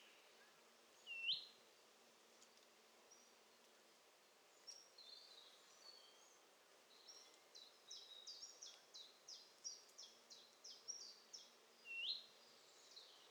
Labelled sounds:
Willow Warbler (Phylloscopus trochilus)
- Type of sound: call
- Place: Rochefort-en-Yvelines, Yvelines, Île-de-France, France
- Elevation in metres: 110
- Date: 2020-05-16 21:00